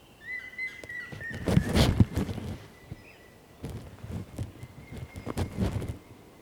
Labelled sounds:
Grey-headed Woodpecker (Picus canus)
- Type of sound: call
- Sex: female
- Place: Arrondissement de Montbard (near Leuglay), Côte-d'Or, Bourgogne-Franche-Comté, France
- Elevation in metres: 380
- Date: 2022-03-15 08:27
- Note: A distant call of a second bird, unseen, can be heard Normalized at -3 dB